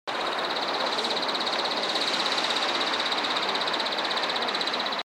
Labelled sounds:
Trilling Tapaculo (Scytalopus parvirostris)
- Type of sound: song
- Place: Inca trail, Peru
- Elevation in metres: 3650